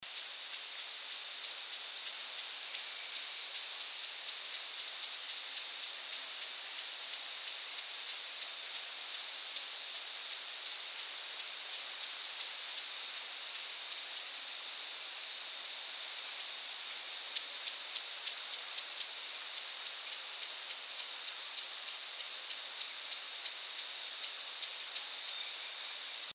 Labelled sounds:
Metallic-winged Sunbird (Aethopyga pulcherrima)
- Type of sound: call
- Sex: male
- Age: adult
- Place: Near waterfall trail, Samar National Park, Eastern Visayas, Philippines
- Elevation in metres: 190
- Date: 2020-02-26 11:45